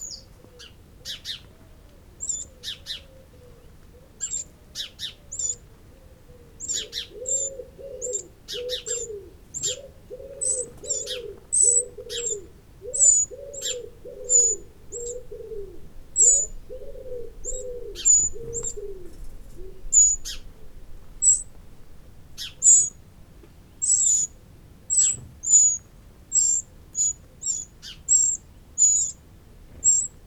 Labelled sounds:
Eurasian Wren (Troglodytes troglodytes)
- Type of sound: call
- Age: juvenile
- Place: Ryedale District (near Helperthorpe), North Yorkshire, England, United Kingdom
- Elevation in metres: 80
- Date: 2014-07-19 05:34
- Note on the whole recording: Wren fledgling calls ... recorded close to a nest ... not filtered ... Olympus LS 11 integral mics